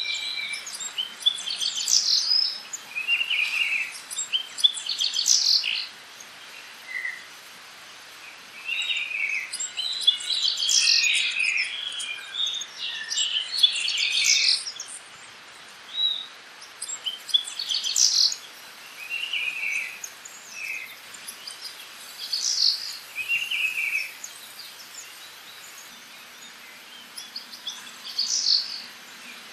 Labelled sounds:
Purple-throated Euphonia (Euphonia chlorotica)
- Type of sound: song